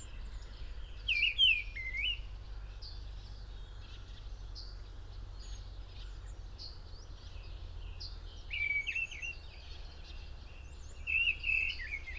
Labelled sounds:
Mistle Thrush (Turdus viscivorus)
- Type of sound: song